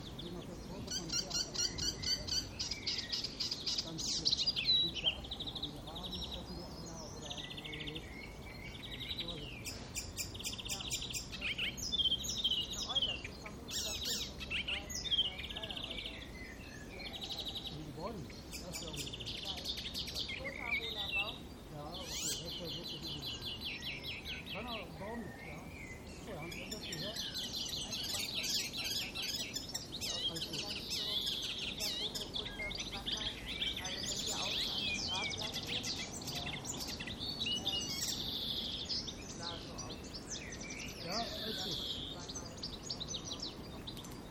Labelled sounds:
Icterine Warbler (Hippolais icterina)
- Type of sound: song
- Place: Peine (near Edemissen), Niedersachsen, Germany
- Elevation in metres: 60
- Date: 2021-05-16 19:36
- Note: Tascam DR-05X - recording not modified. At the edge of a village in oak trees. Some pedestrians talking in the background